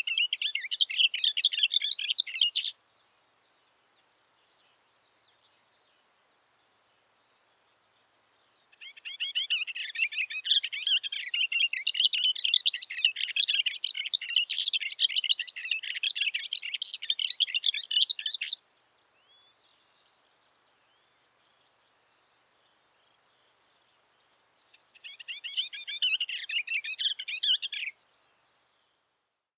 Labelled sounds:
Booted Warbler (Iduna caligata)
- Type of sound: song